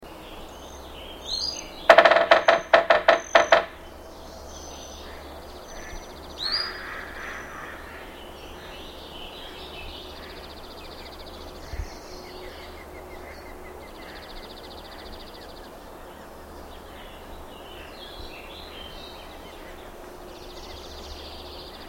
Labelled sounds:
Red-naped Sapsucker (Sphyrapicus nuchalis)
- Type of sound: drumming
- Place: United States Rocky Mountain National Park, CO, United States
- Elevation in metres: 2500
- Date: 2009-07-01